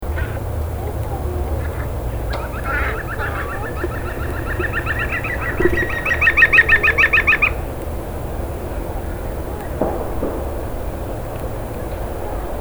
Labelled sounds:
European Green Woodpecker (Picus viridis)
- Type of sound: call
- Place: Harstenhoek, Meijendel, Den Haag, Netherlands
- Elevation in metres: 0
- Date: 2010-04-11 13:00
- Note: two individuals close by